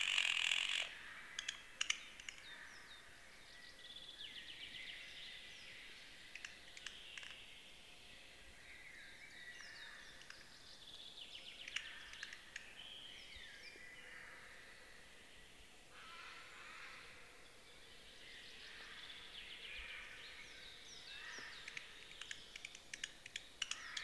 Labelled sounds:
Spotted Nutcracker (Nucifraga caryocatactes)